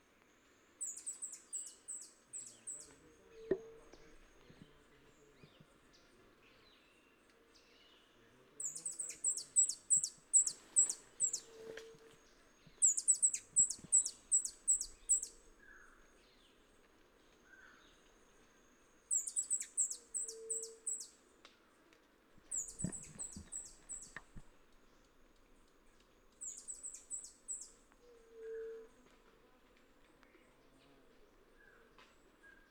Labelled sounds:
White-chinned Sapphire (Chlorestes cyanus)
- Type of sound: song